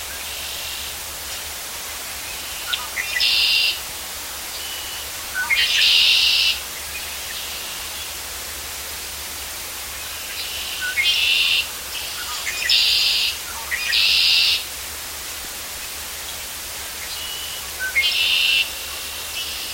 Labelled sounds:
Red-winged Blackbird (Agelaius phoeniceus)